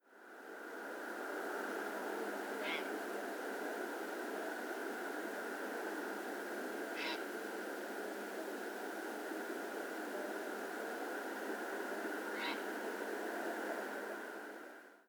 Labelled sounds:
Grey Heron (Ardea cinerea)
- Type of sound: flight call
- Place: Tychy Hetmańska (near Tychy), Tychy, śląskie, Poland
- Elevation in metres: 260
- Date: 2019-08-31 23:09